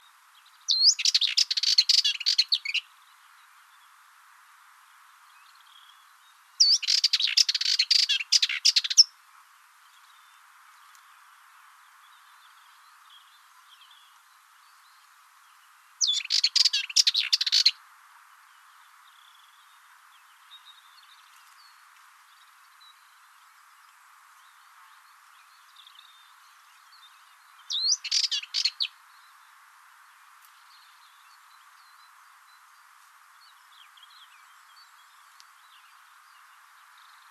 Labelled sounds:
Sardinian Warbler (Curruca melanocephala)
- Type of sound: song
- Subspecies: melanocephala
- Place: Galéria, Haute-Corse, Corsica, France
- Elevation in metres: 50
- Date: 2015-05-11 06:30